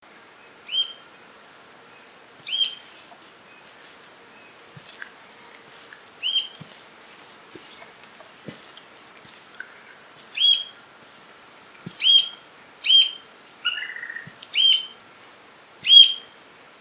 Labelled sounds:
Rufous-tailed Jacamar (Galbula ruficauda)
- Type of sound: call
- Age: adult
- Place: Reserva Biológica de Pedra Talhada, Quebrangulo, Alagoas, Brazil
- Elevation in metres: 600
- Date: 2022-01-10 12:07